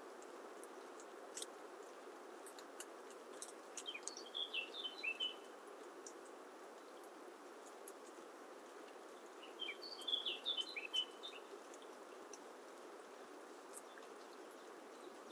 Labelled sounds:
Eurasian Blackcap (Sylvia atricapilla)
- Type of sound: song